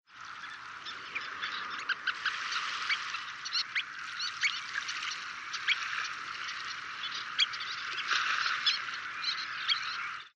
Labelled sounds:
Sanderling (Calidris alba)
- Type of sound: call
- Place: Nummer Een, Zeeland, Netherlands
- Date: 2009-05-01 08:00